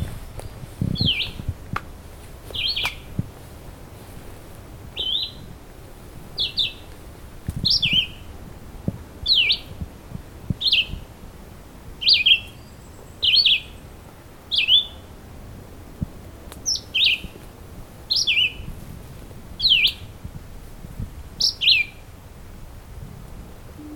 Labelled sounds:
Red-eyed Vireo (Vireo olivaceus)
- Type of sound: song